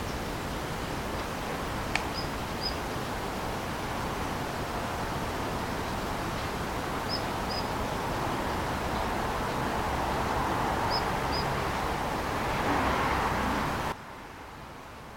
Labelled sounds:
Eurasian Coot (Fulica atra)
- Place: Wimborne Dorset, United Kingdom
- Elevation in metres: 20
- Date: 2022-03-04 20:30
- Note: Put the recording gear out for the first time this year, and a little bit of help with this call please I am thinking it is possible a European Robin, but I seem to get confused when they call a night. Would I be correct